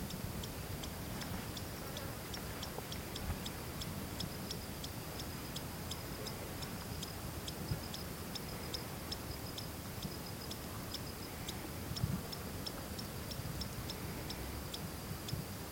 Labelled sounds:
Darwin's Flycatcher (Pyrocephalus nanus)
- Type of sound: call
- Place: Tomas de Berlanga (Santo Tomas) (near Santo Tomás), Isabela, Islas Galápagos, Ecuador
- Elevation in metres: 1000
- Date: 2022-11-02 10:00